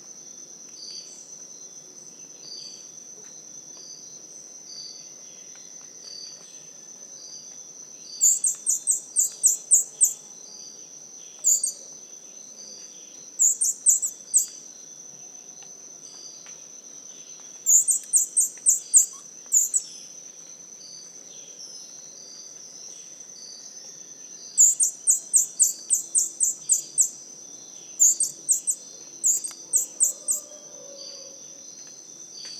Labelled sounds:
White-chinned Sapphire (Chlorestes cyanus)
- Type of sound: song